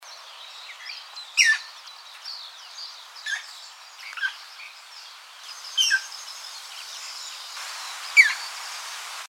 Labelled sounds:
European Green Woodpecker (Picus viridis)
- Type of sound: call
- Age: juvenile
- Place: Gmina Dobra (near Stolec), Police County, West Pomeranian Voivodeship, Poland
- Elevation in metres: 10
- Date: 2022-06-21 07:00